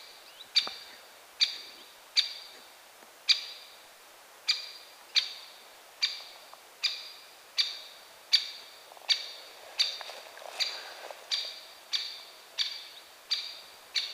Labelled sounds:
Great Spotted Woodpecker (Dendrocopos major)
- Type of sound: call